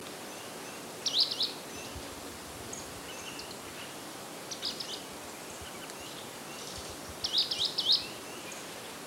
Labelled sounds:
Northern Tufted Flycatcher (Mitrephanes phaeocercus)
- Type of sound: song
- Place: Floripondio road, Volcan de Nieve, Jalisco, Mexico
- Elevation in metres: 2400
- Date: 2002-03-25 08:30
- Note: ID certainty 100%. (Archiv. tape 141 side A track 36 seq. A)